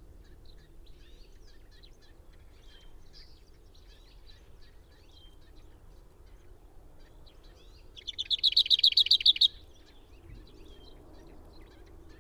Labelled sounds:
Lesser Whitethroat (Curruca curruca)